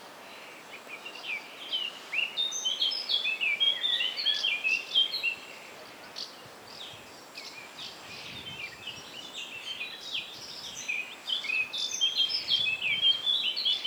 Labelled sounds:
Eurasian Blackcap (Sylvia atricapilla)
- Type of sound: song